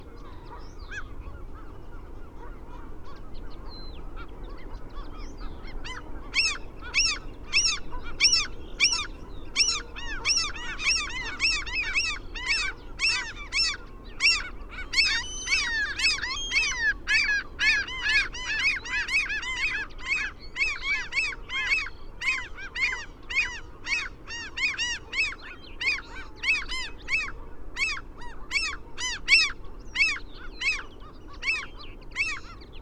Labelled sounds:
Common Gull (Larus canus)
- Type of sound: call, flight call
- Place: Suffolk Coastal District, Suffolk, England, United Kingdom
- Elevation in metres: 0
- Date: 2010-05-07 05:08
- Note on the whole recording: Common gull calls ... RSPB Havergate Island ... not filtered ... parabolic